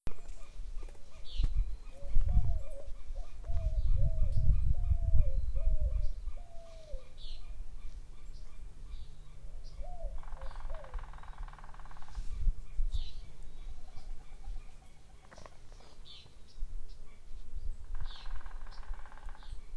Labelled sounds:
Puerto Rican Woodpecker (Melanerpes portoricensis)
- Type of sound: call, drumming
- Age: adult
- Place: Escuela Superior Sabana, Puerto Rico
- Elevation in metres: 220
- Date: 2017-03-14 06:31